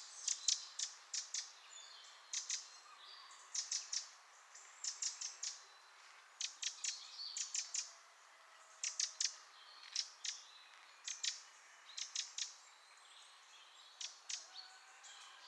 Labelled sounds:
Eurasian Wren (Troglodytes troglodytes)
- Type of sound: alarm call